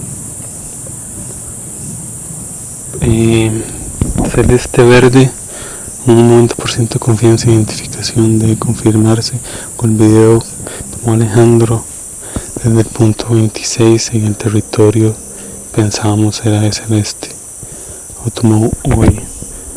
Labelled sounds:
Long-billed Hermit (Phaethornis longirostris)
- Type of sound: song